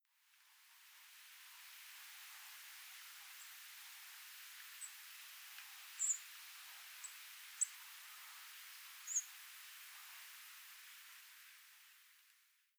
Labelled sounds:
Hawfinch (Coccothraustes coccothraustes)
- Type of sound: flight call
- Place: Arnhem, Arnhem, Gelderland, Netherlands
- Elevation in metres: 10
- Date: 2016-08-20 02:49